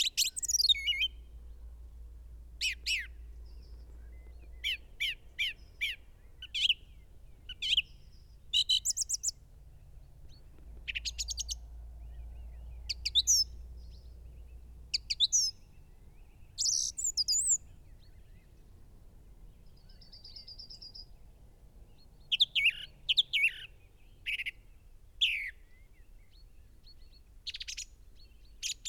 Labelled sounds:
Song Thrush (Turdus philomelos)
- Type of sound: song
- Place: Ryedale District (near Weaverthorpe), North Yorkshire, England, United Kingdom
- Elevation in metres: 90
- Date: 2016-03-11 06:28